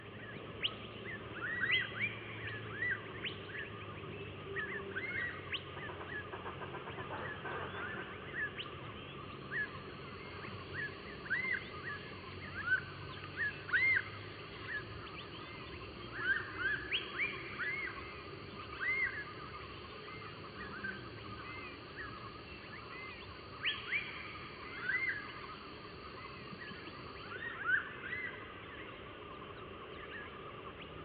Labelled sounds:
Austen's Brown Hornbill (Anorrhinus austeni)
- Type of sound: call
- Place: Khao Yai National Park, Thailand
- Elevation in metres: 700
- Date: 2015-02-11 17:30
- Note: calls from flock in late afternoon